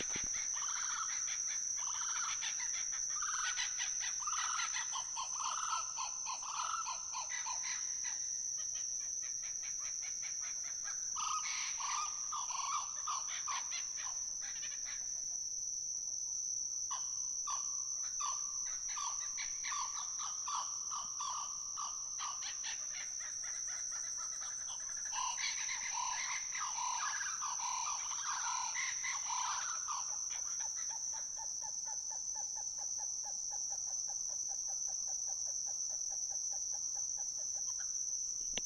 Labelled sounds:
Blue-winged Kookaburra (Dacelo leachii)
- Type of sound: evening chorus
- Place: Mount Carbine, Mareeba Shire, Queensland, Australia
- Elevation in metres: 380
- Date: 2020-03-03 20:00
- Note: No modification was made to the recording. The birds were in light, dry woodland. They were seen before, but not during the recording